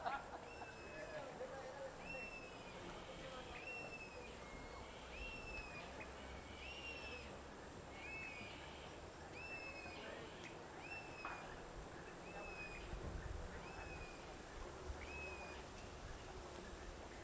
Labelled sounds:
Yellow-headed Caracara (Milvago chimachima)
- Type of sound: call
- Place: Colosó, Sucre, Colombia
- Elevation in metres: 130
- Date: 2017-02-15 17:00